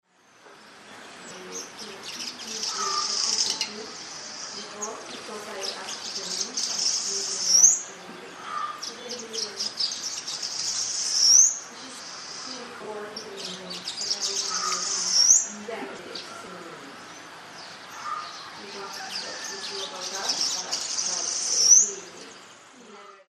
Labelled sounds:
Blue-and-white Swallow (Pygochelidon cyanoleuca)
- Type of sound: song
- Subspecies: cyanoleuca
- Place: 28 de mayo, Yacuambi, Zamora-Chinchipe, Ecuador
- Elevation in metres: 1100
- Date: 2015-05-22 07:00